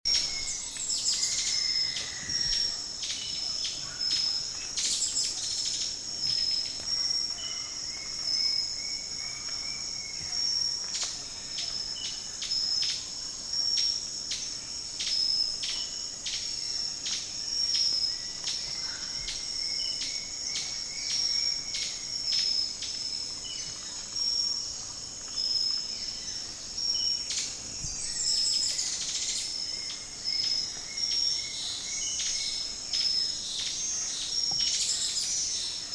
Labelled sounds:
Fiery Topaz (Topaza pyra)
- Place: PNN Chiribiquete, cunaré- Amú, Colombia
- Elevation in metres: 350
- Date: 2001-01-02